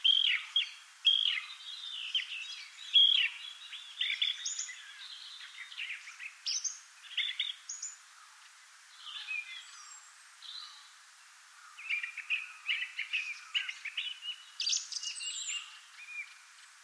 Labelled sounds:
Song Thrush (Turdus philomelos)
- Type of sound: song